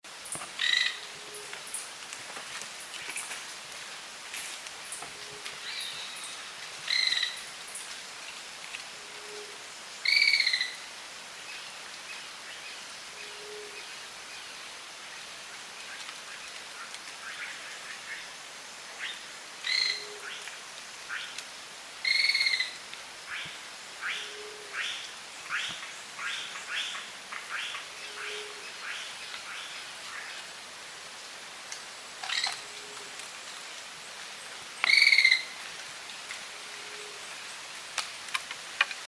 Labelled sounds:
Eye-ringed Tody-Tyrant (Hemitriccus orbitatus)
- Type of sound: call
- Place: Reserva Ecológica de Guapi Açu (REGUA), RJ, Brazil
- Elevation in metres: 30
- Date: 2017-11-04 09:00
- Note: About 30ft away in mid story of mid-successional forest